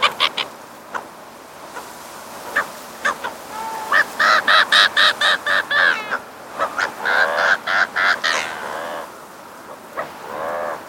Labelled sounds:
Slender-billed Gull (Chroicocephalus genei)
- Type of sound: call